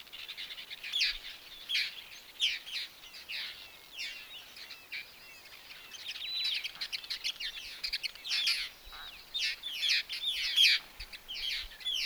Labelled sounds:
South African Cliff Swallow (Petrochelidon spilodera)
- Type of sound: call